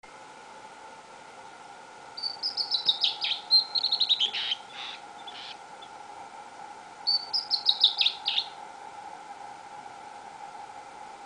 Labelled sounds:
Bertoni's Antbird (Drymophila rubricollis)
- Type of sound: song
- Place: RPPN Prima Luna, Nova Trento, Santa Catarina, Brazil
- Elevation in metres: 1000
- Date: 2010-04-15